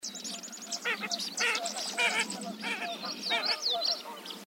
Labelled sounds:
Blue-winged Teal (Spatula discors)
- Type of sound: female in flight
- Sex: female
- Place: Kenmare, ND, United States
- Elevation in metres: 500
- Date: 2007-05-26